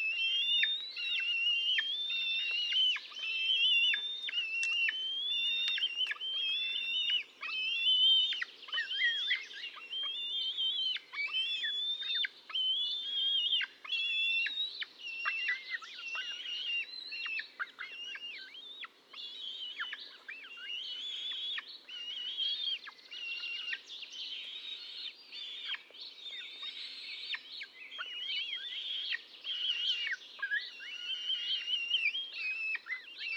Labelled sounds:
White-tailed Eagle (Haliaeetus albicilla)
- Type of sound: begging call
- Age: juvenile
- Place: Västra Götalands län, Sweden
- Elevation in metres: 80
- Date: 2016-06-12 14:04
- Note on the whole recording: In the start alarm call of goshawk. Wingbeats of adult bird flying in to the nest. Juvenile begging of adult